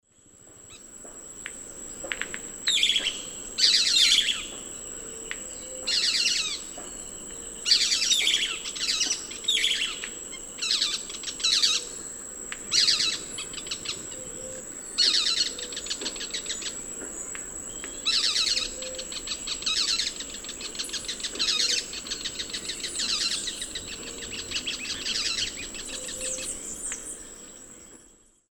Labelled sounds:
Boat-billed Flycatcher (Megarynchus pitangua)
- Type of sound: call, song
- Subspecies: chrysogaster
- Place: Manabí: Río Ayampe, Ecuador
- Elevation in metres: 50
- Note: Moore et al. 2013: Bird Sounds of Ecuador DVD 3 agitated birds. Edited